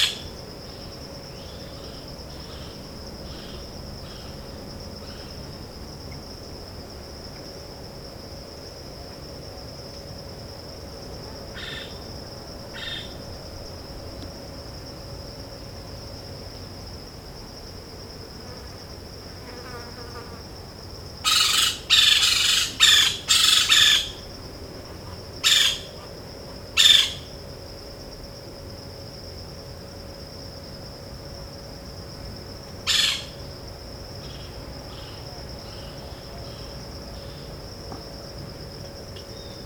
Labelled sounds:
Hoffmann's Woodpecker (Melanerpes hoffmannii)
- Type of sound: call